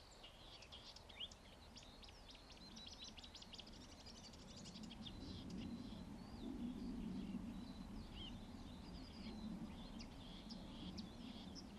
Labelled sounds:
Marsh Warbler (Acrocephalus palustris)
- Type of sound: song